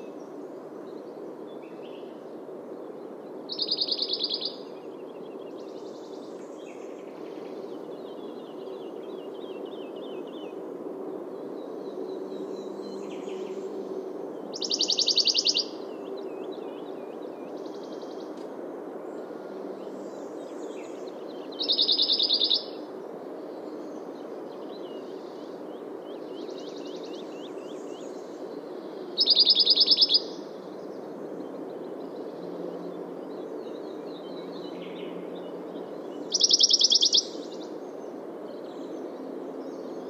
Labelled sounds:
Western Bonelli's Warbler (Phylloscopus bonelli)
- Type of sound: song